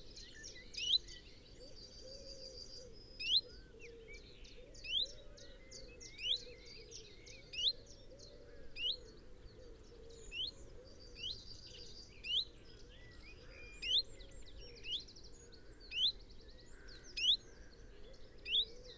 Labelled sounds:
Common Chiffchaff (Phylloscopus collybita)